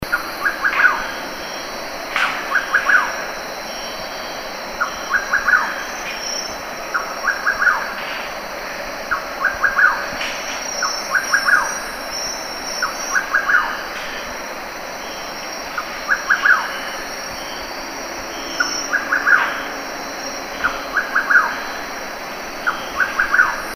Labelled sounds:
Rufous Nightjar (Antrostomus rufus)
- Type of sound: song
- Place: Sapé, Paraíba, Brazil
- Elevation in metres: 120
- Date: 2013-11-16 19:00